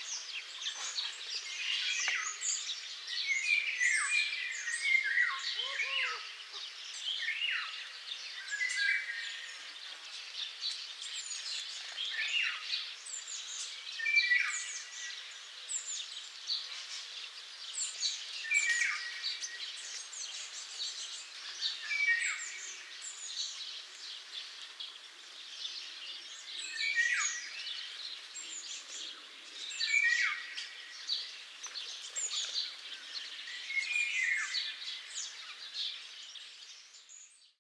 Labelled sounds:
Eurasian Golden Oriole (Oriolus oriolus)
- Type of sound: song